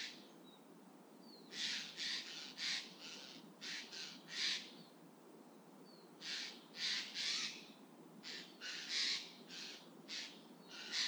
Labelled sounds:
Eurasian Jay (Garrulus glandarius)
- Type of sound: alarm call